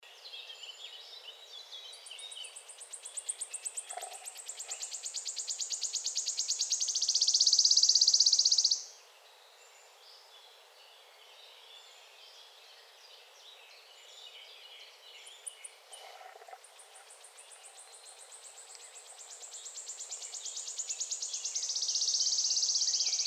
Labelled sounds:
Wood Warbler (Phylloscopus sibilatrix)
- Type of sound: call, song
- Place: Schloss Neuenhof, Lüdenscheid, Germany
- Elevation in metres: 320
- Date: 2019-05-13 09:00
- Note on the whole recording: Same bird as in XC474451. Editing: High-pass filter, some amplification. Equipment: Olympus LS-12 digital recorder with Audio-technica ATR 6550 shotgun